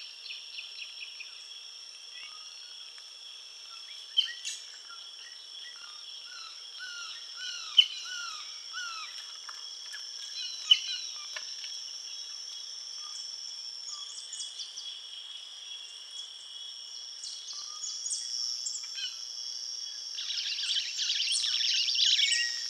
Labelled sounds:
Guira Cuckoo (Guira guira)